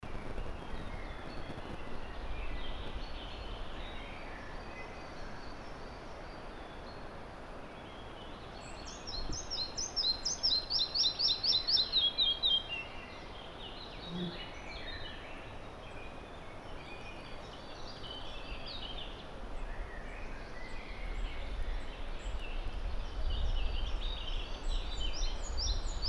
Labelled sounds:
Red-breasted Flycatcher (Ficedula parva)
- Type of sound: song
- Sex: male
- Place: Gmina Sępopol (near Kinwągi), Powiat bartoszycki, Warmińsko-Mazurskie, Poland
- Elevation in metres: 50
- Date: 2021-05-21 11:30